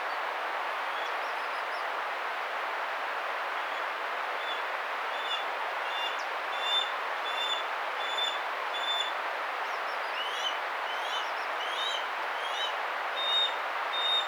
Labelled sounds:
Harris's Hawk (Parabuteo unicinctus)